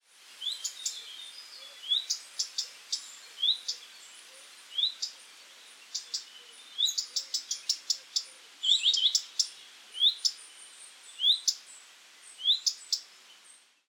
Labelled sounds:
Common Redstart (Phoenicurus phoenicurus)
- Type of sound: alarm call
- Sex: male
- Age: adult
- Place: South Park (near Głogów), Dolnośląskie Voivodeship, Poland
- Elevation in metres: 110
- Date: 2023-06-27 07:30